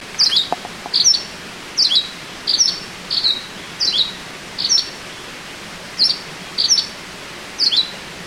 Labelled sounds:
Patagonian Sierra Finch (Phrygilus patagonicus)
- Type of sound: song
- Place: Altos de Lircay NP, Chile
- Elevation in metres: 1200
- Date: 2015-03-11 18:07
- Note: Recorded while looking at it at a range of about 5 meters. It was in a beech tree overhanging the road. Equipment: Olympus LS-10 and a Sennheiser MKE-400 short shotgun microphone. Modifications to the file: cropped